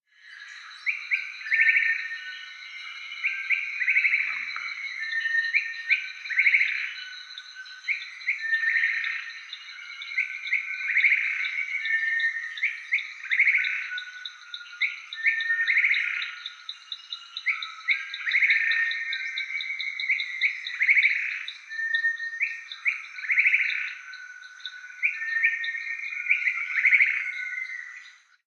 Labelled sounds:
Brown-rumped Foliage-gleaner (Automolus melanopezus)
- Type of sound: song
- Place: Pantiacolla Lodge, Madre de Dios, Peru
- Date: 2009-07-29 07:30
- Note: ID certainty 100%. (Archiv. tape 546 side A track 57 seq. A)